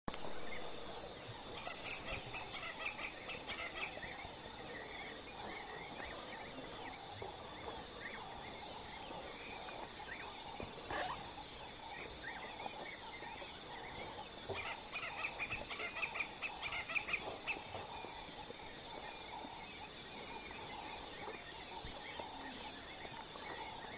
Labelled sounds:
Crested Francolin (Ortygornis sephaena)
- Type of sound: call
- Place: Lake Mburo National Park, Kiruhura, Western Region, Uganda
- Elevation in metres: 1300
- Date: 2014-06-10 06:30
- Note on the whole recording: Calling below Mantana tented camp at dawn